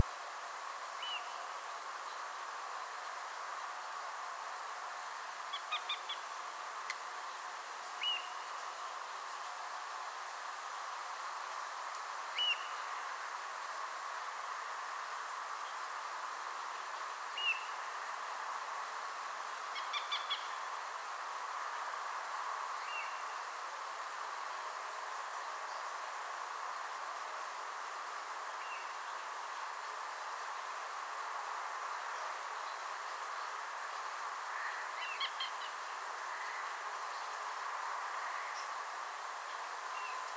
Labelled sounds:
Eurasian Oystercatcher (Haematopus ostralegus)
- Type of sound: flight call
- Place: Maarn, Utrechtse Heuvelrug, Utrecht, Netherlands
- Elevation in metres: 10
- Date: 2018-06-29 02:00